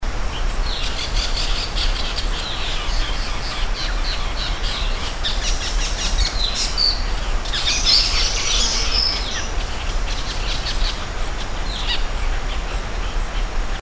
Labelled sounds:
Metallic Starling (Aplonis metallica)
- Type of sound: call
- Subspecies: nitida
- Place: Ranongga, Western Province, Solomon Islands
- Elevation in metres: 150
- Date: 2006-12-15 17:45
- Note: Not seen. Tape ref. Edirol 15_1745